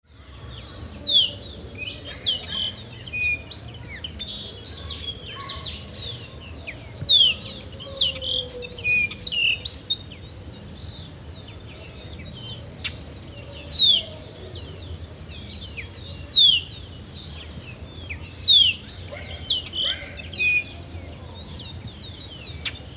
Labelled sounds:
Greyish Baywing (Agelaioides badius)
- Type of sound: call, song
- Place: Salta: Vaqueros, 12 km N Salta, Argentina
- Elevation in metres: 1200
- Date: 2000-01-23 20:10
- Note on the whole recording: Tape ref. A 37-45